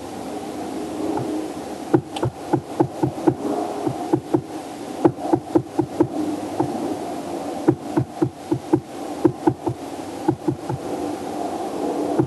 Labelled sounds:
Black Woodpecker (Dryocopus martius)
- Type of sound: drumming